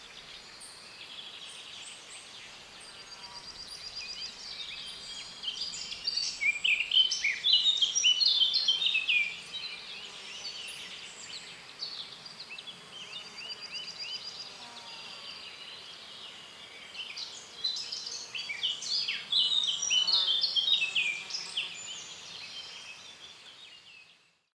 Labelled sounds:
Eurasian Blackcap (Sylvia atricapilla)
- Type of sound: song